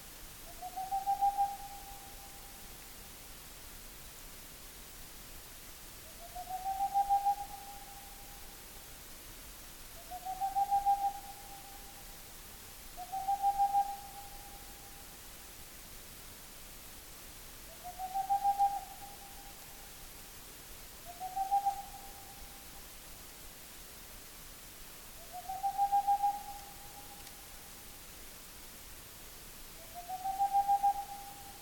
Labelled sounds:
Boreal Owl (Aegolius funereus)
- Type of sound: song